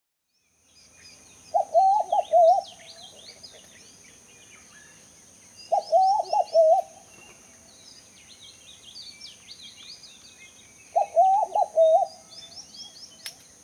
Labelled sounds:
Bar-shouldered Dove (Geopelia humeralis)
- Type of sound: song
- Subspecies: humeralis
- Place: Julatten, Mareeba Shire, Queensland, Australia
- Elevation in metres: 460
- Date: 2020-01-16 08:30